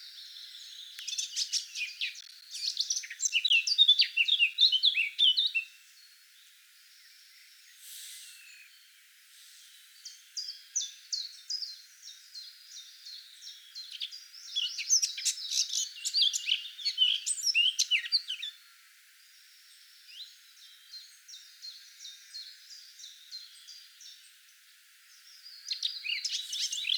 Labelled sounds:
Eurasian Blackcap (Sylvia atricapilla)
- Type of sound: song
- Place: Westbroek, De Bilt, Utrecht, Netherlands
- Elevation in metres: 0
- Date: 2016-04-09 14:00